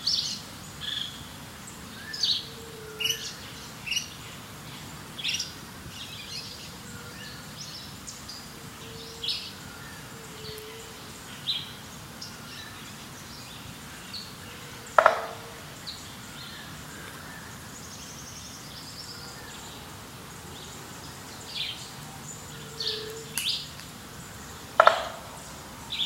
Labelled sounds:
Pale-billed Woodpecker (Campephilus guatemalensis)
- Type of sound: drumming